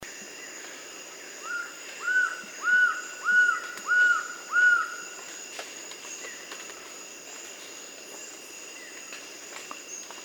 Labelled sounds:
Black-throated Trogon (Trogon rufus)
- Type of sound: song
- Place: São Gabriel da Cachoeira, Amazonas, Brazil
- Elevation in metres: 70
- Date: 2004-08-07 08:23
- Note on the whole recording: right bank of rio Negro - terra firme forest - same bird as in XC86899